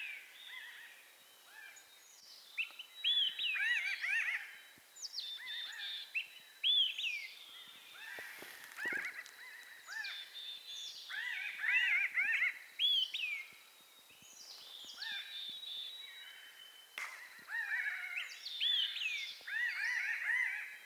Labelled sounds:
Pinyon Jay (Gymnorhinus cyanocephalus)
- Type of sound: call